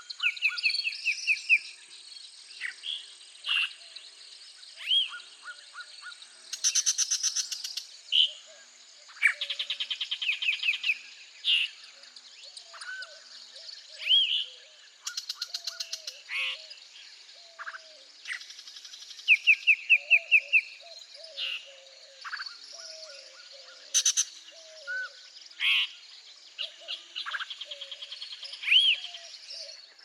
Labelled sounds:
Yellow-breasted Chat (Icteria virens)
- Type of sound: song